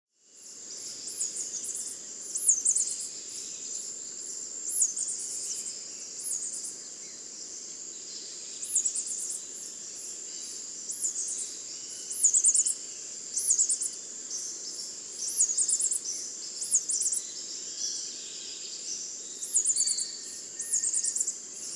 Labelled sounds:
Plain-bellied Emerald (Chrysuronia leucogaster)
- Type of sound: song
- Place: Weg naar Zee, Paramaribo, Suriname
- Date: 2016-03-14